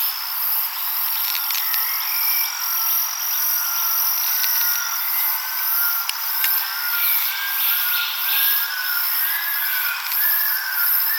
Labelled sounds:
Barred Long-tailed Cuckoo (Cercococcyx montanus)
- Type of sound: song
- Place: Vikongwa camp and general area, Ndundulu, Udzungwa Mts, Tanzania
- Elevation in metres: 1380
- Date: 2018-11-01 09:16
- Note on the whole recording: Volume increase and high pass filter applied using Audacity. "Ambulance call'